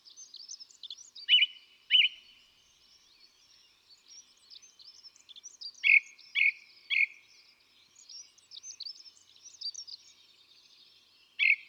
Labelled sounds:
Ring Ouzel (Turdus torquatus)
- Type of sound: song